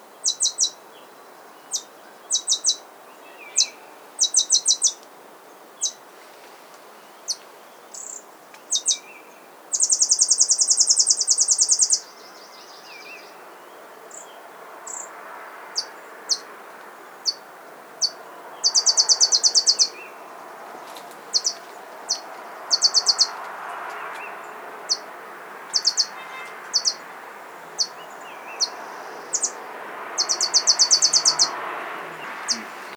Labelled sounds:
Sichuan Leaf Warbler (Phylloscopus forresti)